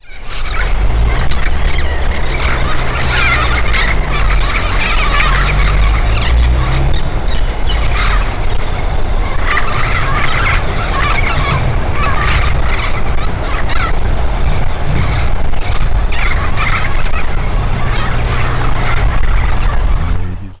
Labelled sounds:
Vinaceous-breasted Amazon (Amazona vinacea)
- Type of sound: call
- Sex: female, male
- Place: Monte Verde, Camanducaia, Minas Gerais State, Brazil
- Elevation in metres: 1600
- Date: 2009-04-16 10:00
- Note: Several birds in flock perched on Araucaria tree singing and eating seeds. Thi part of Atlantic Rainforest has many Araucarias tree